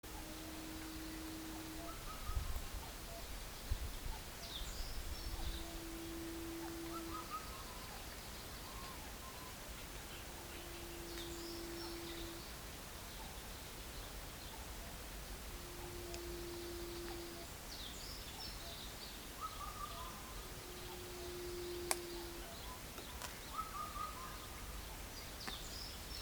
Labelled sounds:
Yellow-legged Buttonquail (Turnix tanki)
- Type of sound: song
- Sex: female
- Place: Khasanskiy rayon, Primorskiy kray, Russian Federation
- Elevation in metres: 130
- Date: 2015-05-07 06:30